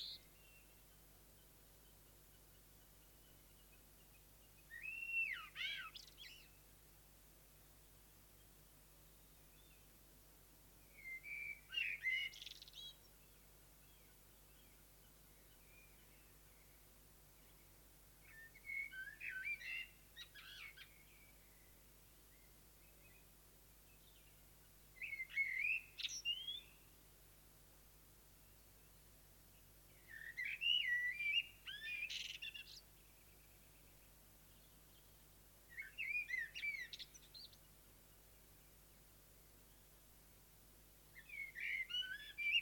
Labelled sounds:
Common Blackbird (Turdus merula)
- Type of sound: dawn song